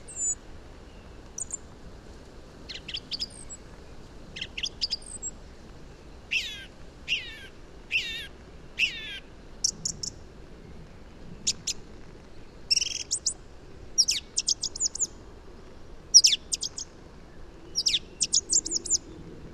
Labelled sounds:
Song Thrush (Turdus philomelos)
- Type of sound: song